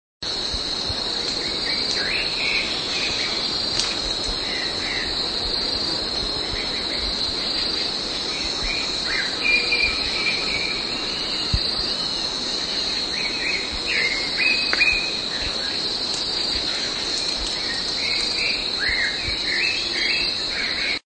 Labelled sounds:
Pale-breasted Thrush (Turdus leucomelas)
- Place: PROCOSARA, PN San Rafael, Paraguay
- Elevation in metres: 200
- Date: 2006-11-15 06:35
- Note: short phrases. score for whole recording